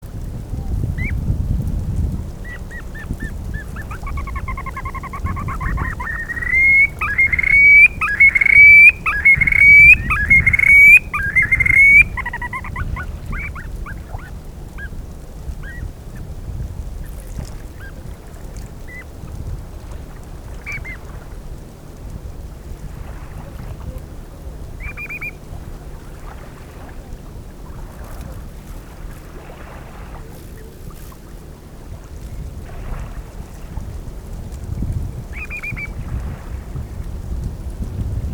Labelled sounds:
Terek Sandpiper (Xenus cinereus)
- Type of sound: call, song
- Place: Mariinsko-Posadskiy rayon, Chuvashia, Russian Federation
- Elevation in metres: 50
- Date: 2017-05-23 22:00